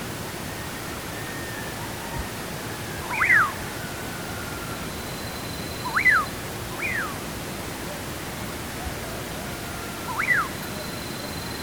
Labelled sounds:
Pauraque (Nyctidromus albicollis)
- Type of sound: song